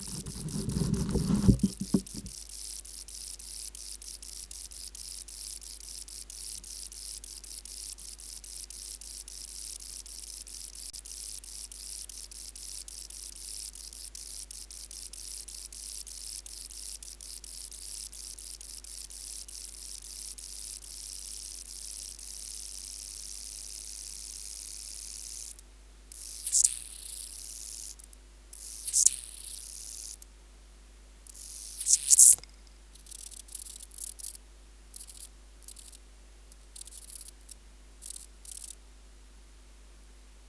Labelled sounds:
Chorthippus karelini
- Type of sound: courtship song